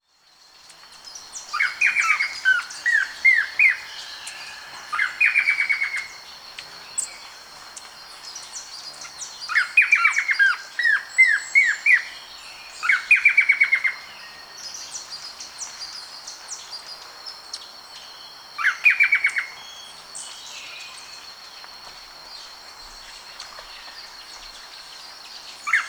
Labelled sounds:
Blackish Antbird (Cercomacroides nigrescens)
- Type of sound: duet
- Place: Wild Sumaco Lodge, Cantón Archidona, Napo, Ecuador
- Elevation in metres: 1500
- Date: 2024-03-05 07:09